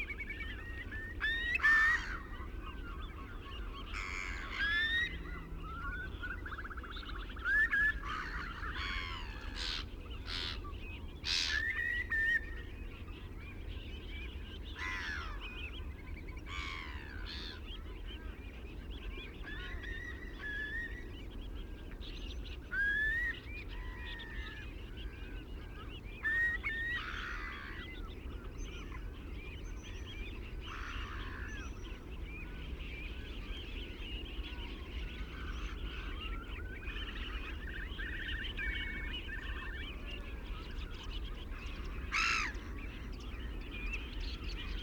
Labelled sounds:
Black-headed Gull (Chroicocephalus ridibundus)
- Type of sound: call